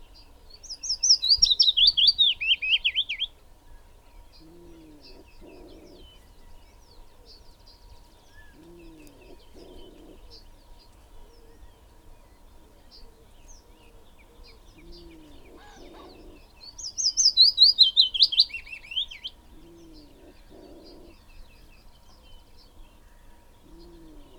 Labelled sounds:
Willow Warbler (Phylloscopus trochilus)
- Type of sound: song